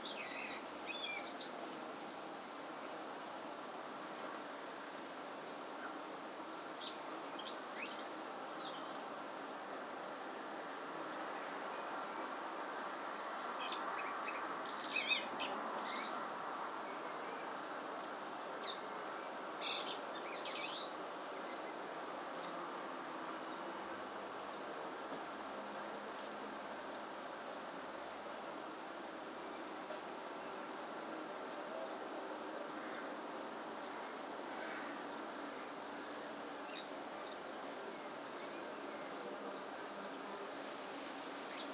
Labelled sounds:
Common Redstart (Phoenicurus phoenicurus)
- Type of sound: song